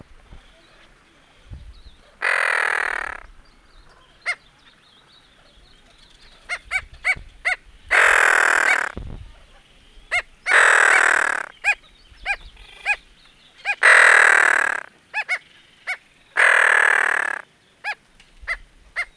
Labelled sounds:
Bridled Tern (Onychoprion anaethetus)
- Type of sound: begging call, call
- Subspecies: anaethetus
- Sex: female, male
- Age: adult
- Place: Lady Eliott Island Airstrip (near Bogie), Gladstone Regional, Queensland, Australia
- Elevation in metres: 0
- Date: 2019-11-25 12:00